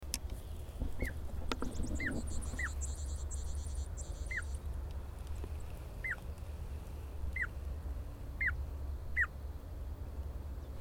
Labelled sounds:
Dot-winged Crake (Laterallus spiloptera)
- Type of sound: 'Pw' call
- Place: Rio Luján (Reserva Otamendi), Campana, Prov. Buenos Aires, Argentina
- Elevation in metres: 18
- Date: 2010-10-15 10:52